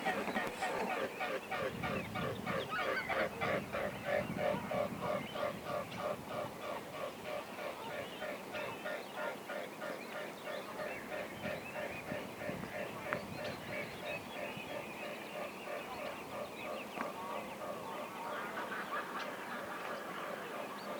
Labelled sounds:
Mute Swan (Cygnus olor)
- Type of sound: call
- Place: Hüttensee, Celle (near Winsen (Aller)), Niedersachsen, Germany
- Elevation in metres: 40
- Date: 2019-03-22 07:30
- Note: wing sounds of several birds flying over, including one call